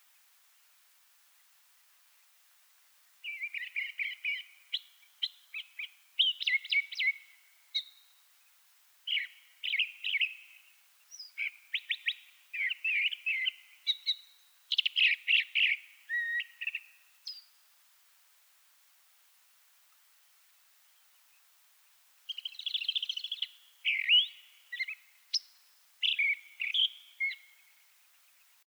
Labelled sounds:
Crissal Thrasher (Toxostoma crissale)
- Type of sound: song